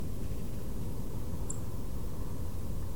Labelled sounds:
Song Thrush (Turdus philomelos)
- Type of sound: flight call, nocturnal flight call
- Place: Great Britain (near Hunmanby), North Yorkshire, England, United Kingdom
- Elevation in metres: 60
- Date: 2021-04-11 04:35